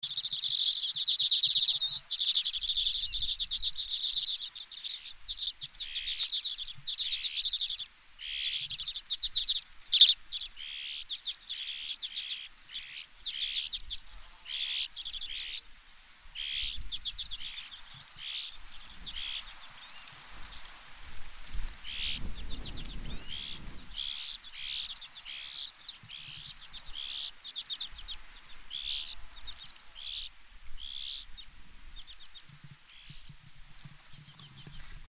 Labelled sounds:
Arctic Redpoll (Acanthis hornemanni)
- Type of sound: call, song
- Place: Allaikhovsky District, Sakha Republic, Russian Federation
- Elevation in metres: 10
- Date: 2018-06-26 12:00